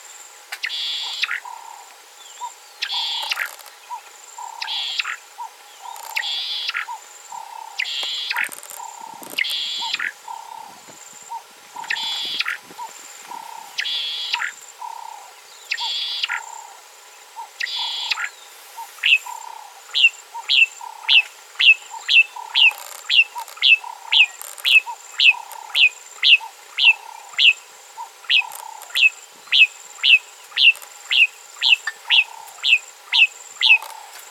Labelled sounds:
Croaking Cisticola (Cisticola natalensis)
- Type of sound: call, song
- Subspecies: strangei
- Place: Near Keekorok, Mara, Narok County, Kenya
- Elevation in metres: 1500
- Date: 2022-10-05 08:10